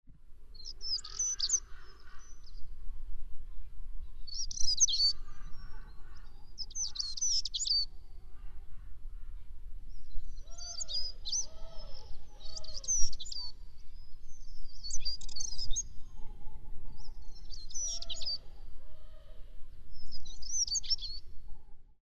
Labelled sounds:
Canary Islands Stonechat (Saxicola dacotiae)
- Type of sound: song
- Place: Barranco de Rio Cabras, Fuerteventura, Canary Islands, Spain
- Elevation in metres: 90
- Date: 2023-12-06 13:00